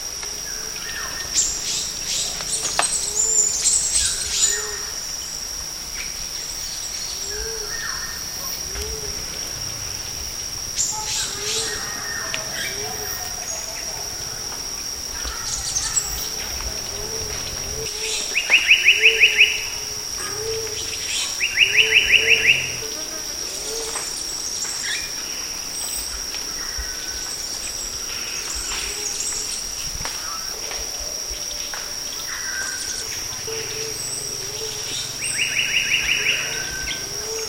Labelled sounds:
Pale-blue Monarch (Hypothymis puella)
- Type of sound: call, song
- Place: Tambun, West Dumoga, North Sulawesi, Indonesia
- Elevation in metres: 160
- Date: 2014-09-15 10:00